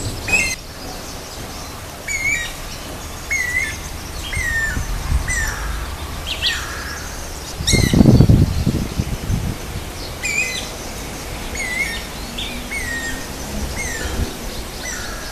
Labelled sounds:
Guira Cuckoo (Guira guira)
- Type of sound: call, flight call, song
- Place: Getúlio Vargas, Getúlio Vargas, Rio Grande do Sul, Brazil
- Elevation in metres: 700
- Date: 2014-10-15 11:24